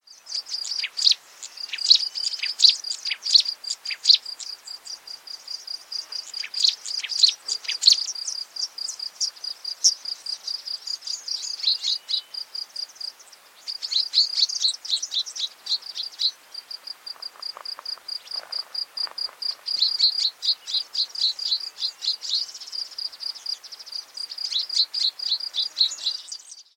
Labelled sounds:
Levaillant's Cisticola (Cisticola tinniens)
- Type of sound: flight call, song
- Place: Near Cradock, Eastern Cape, South Africa
- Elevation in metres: 1300
- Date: 2021-02-10 09:35
- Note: Displaying over an overgrown patch adjacent to maize lands